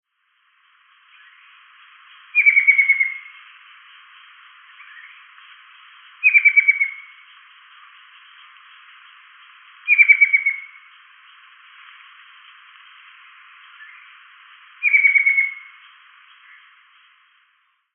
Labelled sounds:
Speckle-breasted Antpitta (Cryptopezus nattereri)
- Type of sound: alarm call
- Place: Quatro Barras - Paraná State, Brazil
- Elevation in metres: 1000
- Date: 2011-05-01 10:47